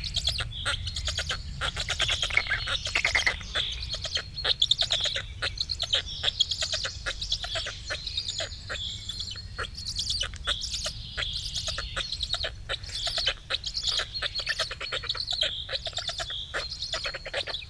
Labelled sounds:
Black Stork (Ciconia nigra)